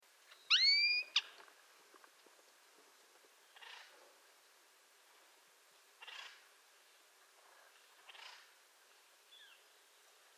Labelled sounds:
Eared Quetzal (Euptilotis neoxenus)
- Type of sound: call
- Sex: female, male
- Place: Cave Creek Canyon, Main Fork, Chiricahua Mountains, Cochise County, Arizona, United States
- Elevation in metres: 1500
- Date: 2020-09-28 06:18
- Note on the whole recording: calls from a male and a female traveling and foraging together along the side of the hill; many cosmetic shortenings and other editing of the recording to reduce noise from other birders taking photos, walking by, etc.; includes very soft contact whistles between the two birds, e.g., after 0:48, 0:55, 2:47; and very quiet odd little notes after 0:57, 6:39; a very quiet mini-song after 2:07; louder calls after 4:28, 5:09 were definitely by the female; many deer snorts; 2nd of two recordings (other is XC592599); location was below bridge below SWRS